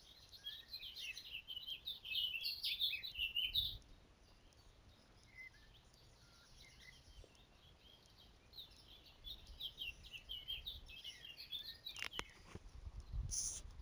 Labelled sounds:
Common Nightingale (Luscinia megarhynchos)
- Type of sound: song